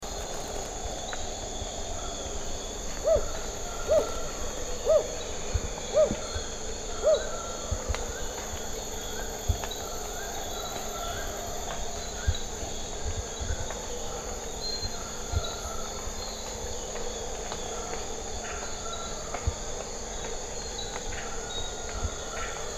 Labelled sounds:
Long-tailed Potoo (Nyctibius aethereus)
- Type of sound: call
- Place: Itaituba, Para, Brazil
- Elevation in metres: 160
- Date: 2013-09-03 06:00